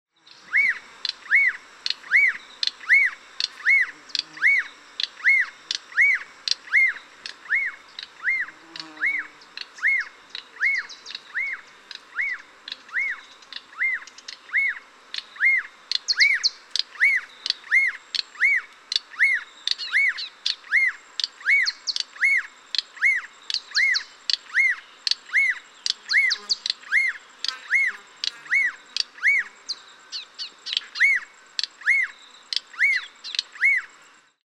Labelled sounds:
Black-backed Puffback (Dryoscopus cubla)
- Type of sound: song
- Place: Kasanka National Park, Northern Province, Zambia
- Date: 2016-09-21 16:00